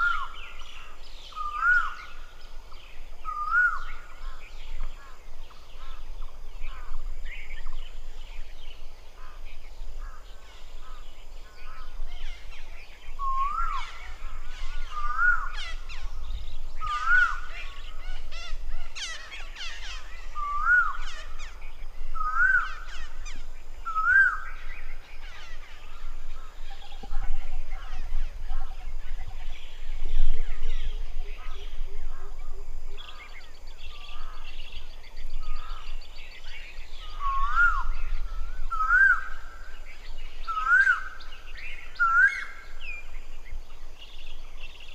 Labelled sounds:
Asian Koel (Eudynamys scolopaceus)
- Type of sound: song